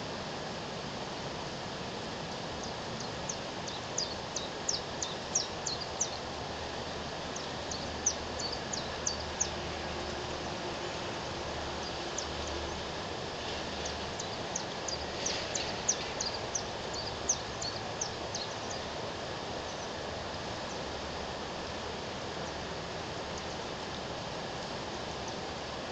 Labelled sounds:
Common Chiffchaff (Phylloscopus collybita)